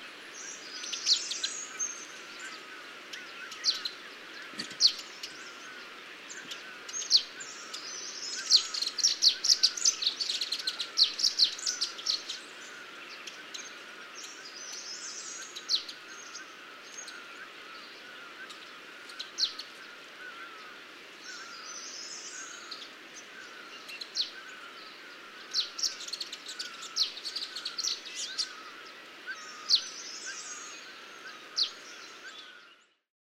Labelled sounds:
Russet Sparrow (Passer cinnamomeus)
- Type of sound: call